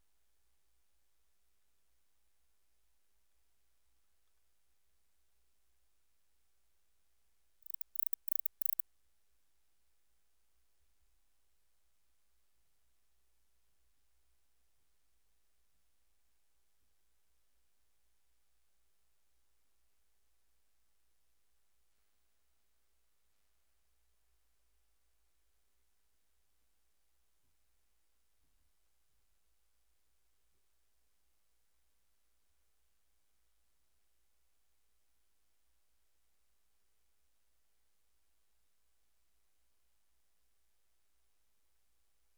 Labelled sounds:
Balkan Saw Bush-cricket (Barbitistes yersini)
- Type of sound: calling song